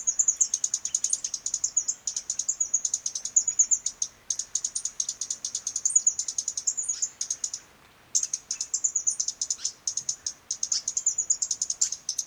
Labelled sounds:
Fire-breasted Flowerpecker (Dicaeum ignipectus)
- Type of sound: call